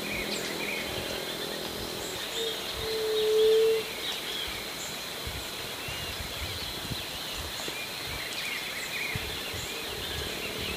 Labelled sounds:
White-tipped Dove (Leptotila verreauxi)
- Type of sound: song